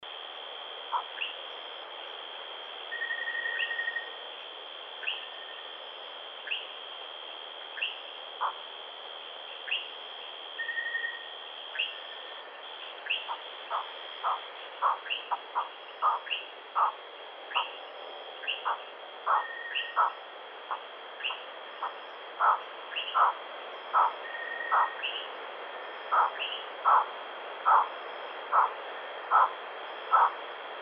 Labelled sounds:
Cebu Hawk-Owl (Ninox rumseyi)
- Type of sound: call
- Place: Nug-As Forest, Alcoy, Cebu, Central Visayas, Philippines
- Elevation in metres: 750
- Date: 2020-03-03 05:36